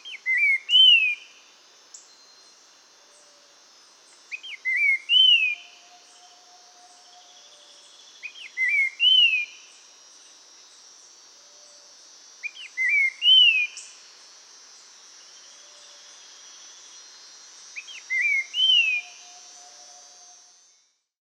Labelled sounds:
Slate-colored Grosbeak (Saltator grossus)